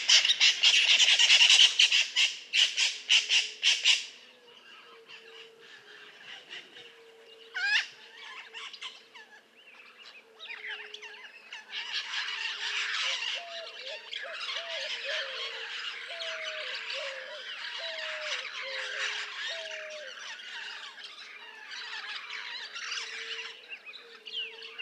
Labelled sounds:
White-fronted Amazon (Amazona albifrons)
- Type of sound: call